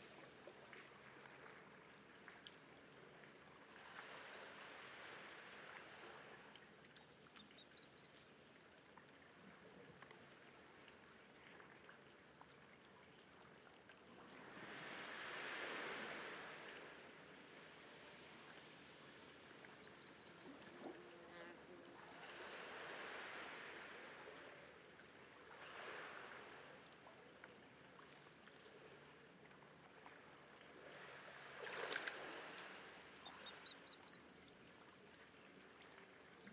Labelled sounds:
Black Guillemot (Cepphus grylle)